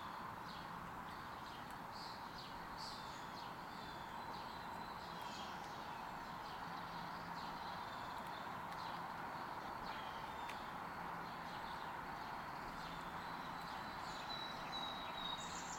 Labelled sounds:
Song Sparrow (Melospiza melodia)
- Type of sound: song